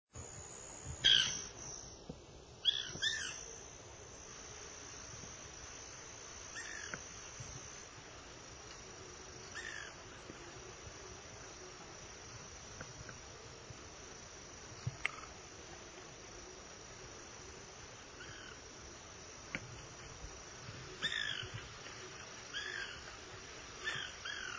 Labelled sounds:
White Woodpecker (Melanerpes candidus)
- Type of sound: call
- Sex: female, male
- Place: Laguna Corá, Bermejo Department, Chaco Province, Argentina
- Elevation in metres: 50
- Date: 2000-08-20 17:30
- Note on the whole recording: Calls of two woodpecker groups (both sexes) each one of 3-4 individuals. Found in open woodland and palm grooves of Copernicia alba